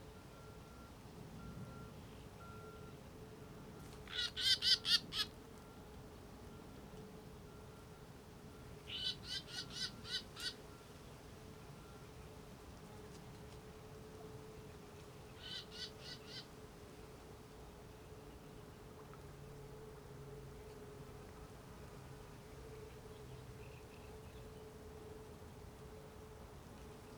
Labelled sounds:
Great Reed Warbler (Acrocephalus arundinaceus)
- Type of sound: call
- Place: Gmina Rydzyna (near Dąbcze), leszczyński, Wielkopolskie, Poland
- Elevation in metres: 90
- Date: 2021-06-23 11:03
- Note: Small water reservoir (ca. 40 ha). Recorder Zoom H1n. No edit